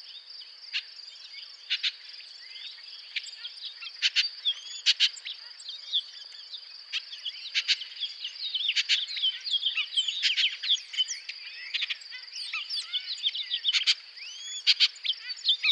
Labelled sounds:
Bullock's Oriole (Icterus bullockii)